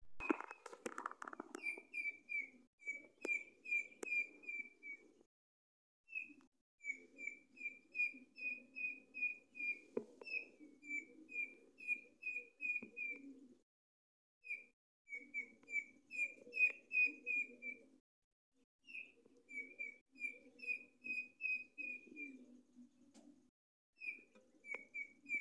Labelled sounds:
Blue-breasted Kingfisher (Halcyon malimbica)
- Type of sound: call
- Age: adult
- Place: Kumasi, Kumasi Metropolitan, Ashanti Region, Ghana
- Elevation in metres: 260
- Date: 2020-09-15 10:30
- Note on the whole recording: Bird calling from a tree behind my house in a remnant forest in the metropolis. No filtering and no short intervals between vocalization